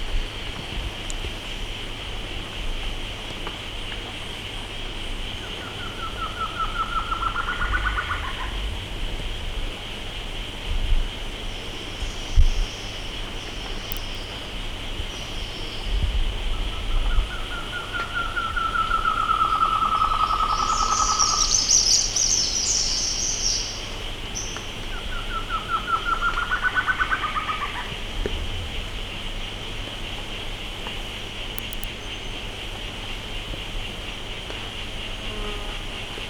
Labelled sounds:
White-tailed Trogon (Trogon chionurus)
- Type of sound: song